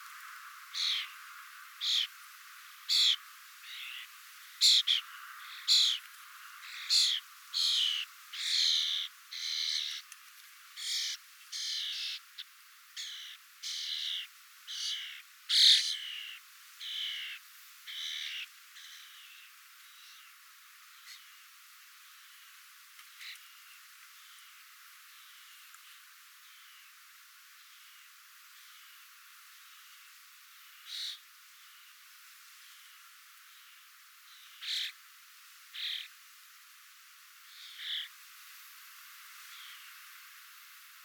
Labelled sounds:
Common Starling (Sturnus vulgaris)
- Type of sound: begging call
- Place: Zijpe (near Callantsoog), Schagen, Noord-Holland, Netherlands
- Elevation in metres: 0
- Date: 2019-07-08 11:00